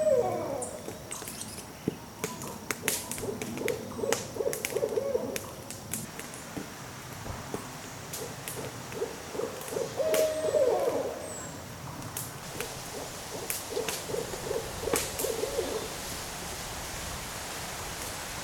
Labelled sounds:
Barred Owl (Strix varia)